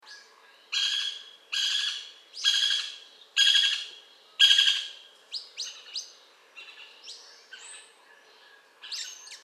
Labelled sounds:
Golden-cheeked Woodpecker (Melanerpes chrysogenys)
- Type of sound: call
- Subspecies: chrysogenys
- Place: Tecuitata (pueblo), Nayarit, Mexico
- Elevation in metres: 500
- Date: 2019-04-28 07:57